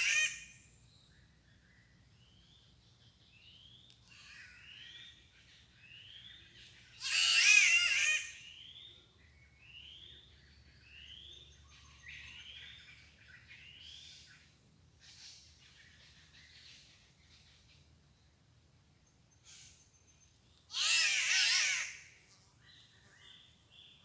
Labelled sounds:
Spotted Catbird (Ailuroedus maculosus)
- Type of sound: call